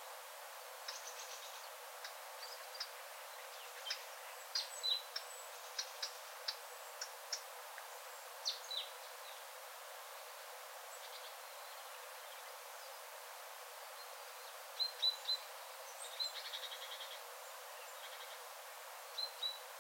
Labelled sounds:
Eurasian Blackcap (Sylvia atricapilla)
- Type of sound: alarm call